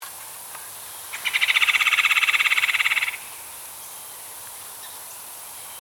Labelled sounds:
Red-bellied Woodpecker (Melanerpes carolinus)
- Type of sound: call
- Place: 10043 Sayersbrook Road, Washington County, Missouri, United States
- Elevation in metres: 280
- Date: 2021-01-24 11:30